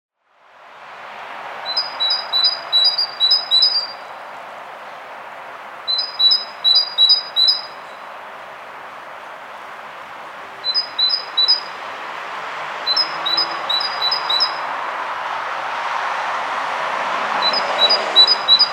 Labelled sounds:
Great Tit (Parus major)
- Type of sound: song
- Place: Soukka, Espoo, Uusimaa, Finland
- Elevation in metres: 40
- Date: 2015-02-20 17:30